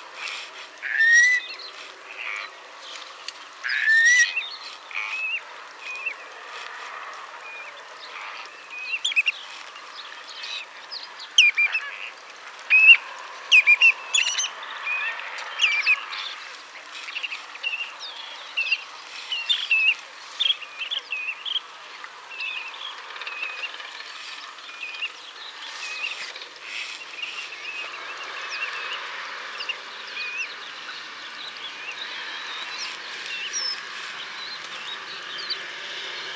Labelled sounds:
Eurasian Curlew (Numenius arquata)
- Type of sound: flight call
- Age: adult
- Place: Delta de l'Ebre, Tarragona, Catalonia, Spain
- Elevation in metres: 0
- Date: 2022-09-17 09:14